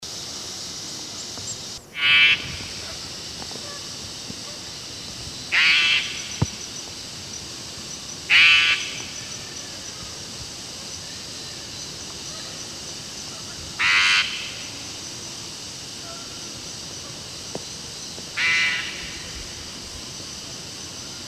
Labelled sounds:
Eclectus Parrot (Eclectus roratus)
- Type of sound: call
- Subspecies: polychloros
- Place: Varirata National Park, National Capital District, Papua New Guinea
- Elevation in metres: 750
- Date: 2007-01-02 18:00
- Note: Ref.: NK (B 324-328)